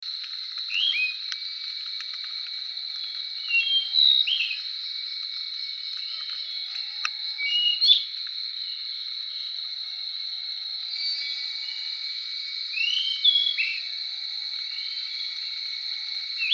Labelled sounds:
Ryukyu Flycatcher (Ficedula owstoni)
- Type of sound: song
- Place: Yuwandake area, Amami Island, Japan
- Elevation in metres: 550
- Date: 2013-06-16 05:18
- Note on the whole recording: Natural song, deciduous forest. Almost certainly the same individual as on XC156004, XC156005, XC156006. presumably a male. Sometimes split as Ryukyu (Owston's) Flycatcher Ficedula owstoni